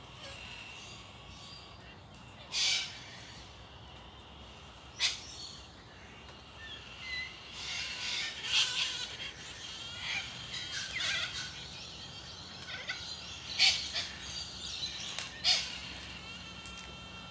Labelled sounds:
Little Corella (Cacatua sanguinea)